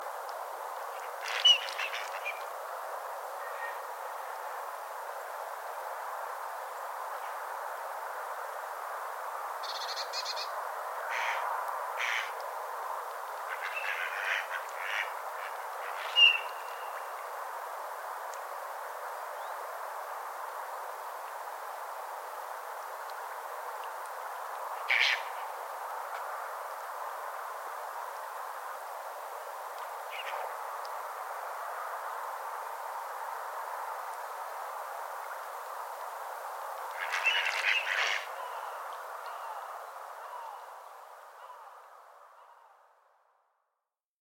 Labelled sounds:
Mallard (Anas platyrhynchos)
- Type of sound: song
- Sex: male
- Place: Cudrefin, Broye-Vully, Vaud, Switzerland
- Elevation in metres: 440
- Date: 2016-12-30 08:55
- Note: males displaying